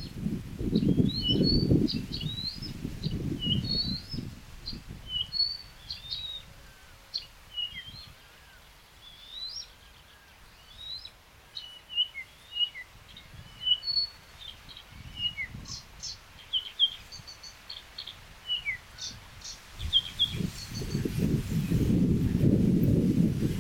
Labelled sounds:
Blyth's Reed Warbler (Acrocephalus dumetorum)